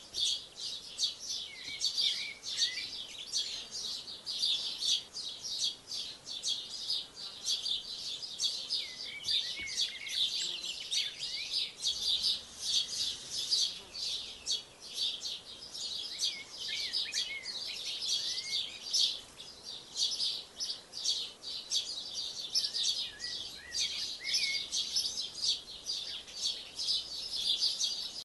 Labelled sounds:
House Sparrow (Passer domesticus)